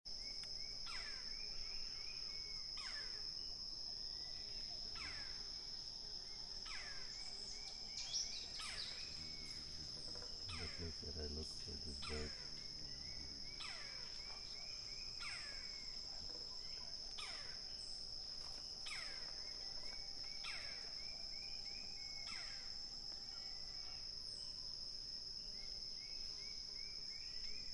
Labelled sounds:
Red-necked Woodpecker (Campephilus rubricollis)
- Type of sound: call
- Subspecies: rubricollis
- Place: Cano Vitina, Inirida, Guainia, Colombia
- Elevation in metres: 110
- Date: 2017-02-16 07:30